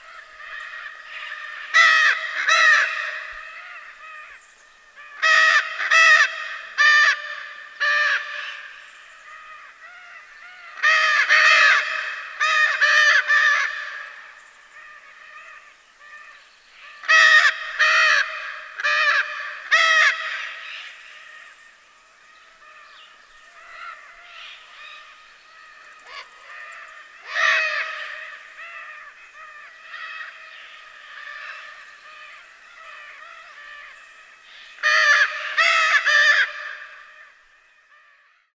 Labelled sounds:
Lear's Macaw (Anodorhynchus leari)
- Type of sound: canto